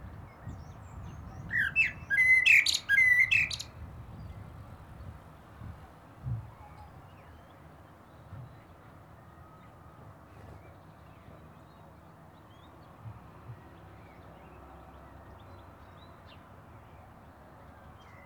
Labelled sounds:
Common Blackbird (Turdus merula)
- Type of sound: song